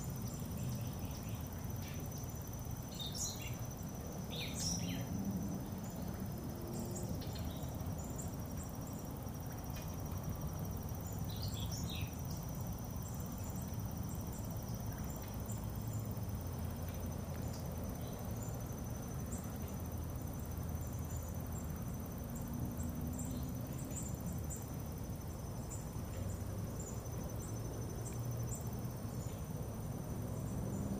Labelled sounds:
Orange-billed Nightingale-Thrush (Catharus aurantiirostris)